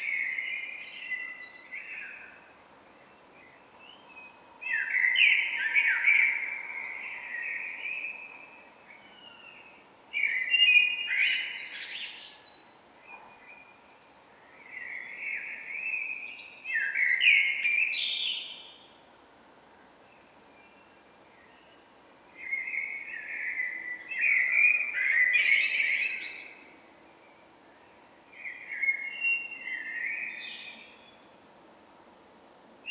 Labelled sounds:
Common Blackbird (Turdus merula)